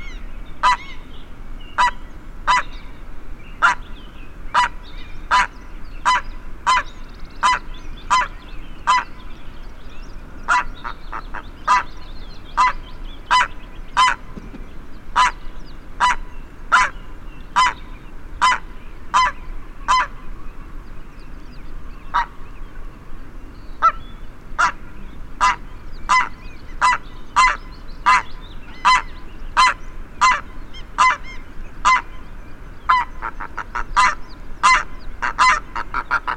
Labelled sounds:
Greylag Goose (Anser anser)